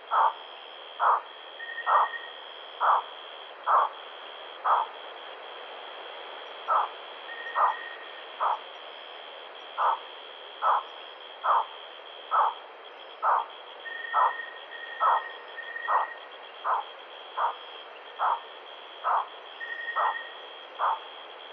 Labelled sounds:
Cebu Hawk-Owl (Ninox rumseyi)
- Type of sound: call